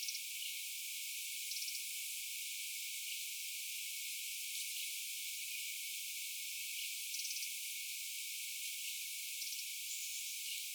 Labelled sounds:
Red-breasted Flycatcher (Ficedula parva)
- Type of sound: call